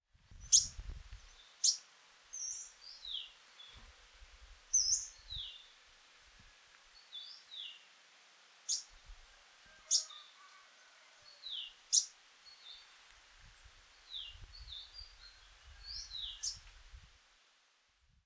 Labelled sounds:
Black-throated Sunbird (Aethopyga saturata)
- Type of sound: call
- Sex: male
- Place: Phou Fa, Phôngsali, Phongsali, Laos
- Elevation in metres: 1600
- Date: 2023-11-26 07:00